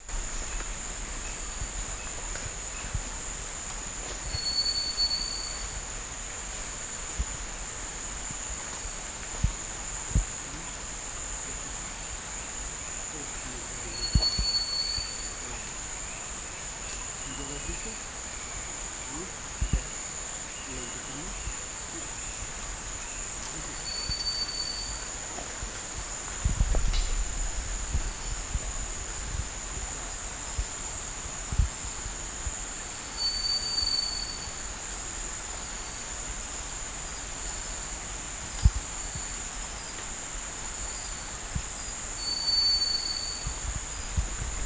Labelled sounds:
Berlepsch's Tinamou (Crypturellus berlepschi)
- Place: San Cipriano, Buenaventura, Valle del Cauca, Colombia
- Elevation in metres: 80
- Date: 2023-06-20 07:00